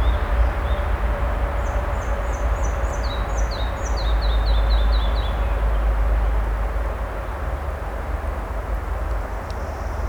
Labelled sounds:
Red-breasted Flycatcher (Ficedula parva)
- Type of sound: song